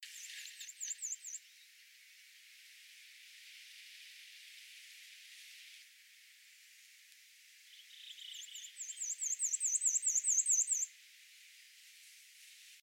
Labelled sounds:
Black-and-white Warbler (Mniotilta varia)
- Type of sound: song
- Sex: male
- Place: Hjardharfell, Western Region, Iceland
- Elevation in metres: 40
- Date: 2021-06-18 13:00